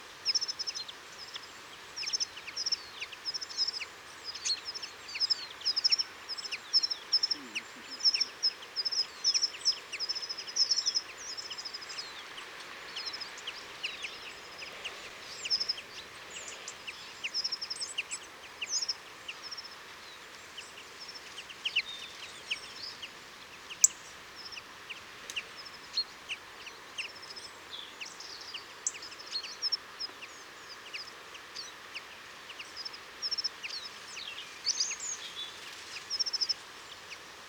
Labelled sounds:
Dunnock (Prunella modularis)
- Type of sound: flight call
- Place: Carolles, Manche, Normandie, France
- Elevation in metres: 40
- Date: 2021-10-24 09:00